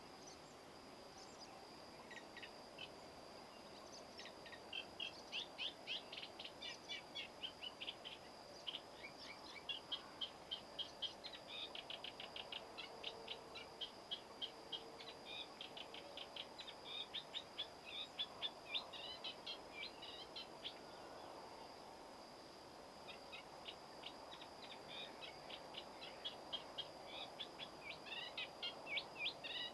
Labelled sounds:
Great Reed Warbler (Acrocephalus arundinaceus)
- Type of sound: call, song
- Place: Marjal dels Moros (Sagunt), Valencia, Comunidad Valenciana, Spain
- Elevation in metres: 0
- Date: 2020-06-18 07:05